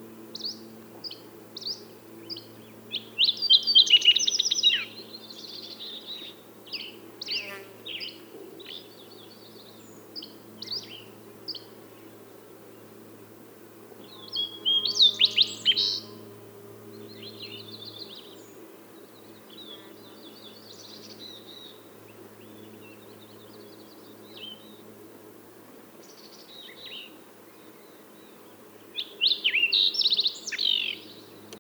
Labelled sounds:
Thick-billed Fox Sparrow (Passerella megarhyncha)
- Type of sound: song